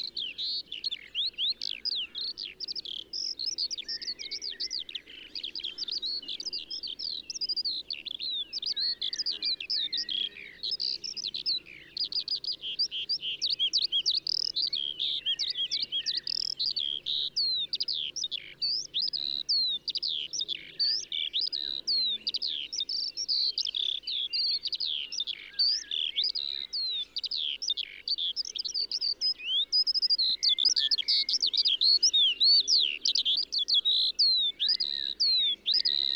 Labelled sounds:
Eurasian Skylark (Alauda arvensis)
- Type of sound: song